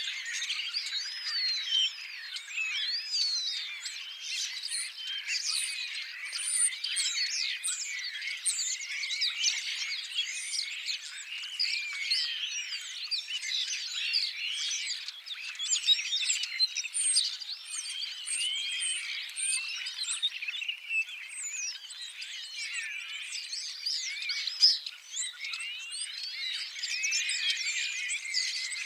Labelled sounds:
Common Starling (Sturnus vulgaris)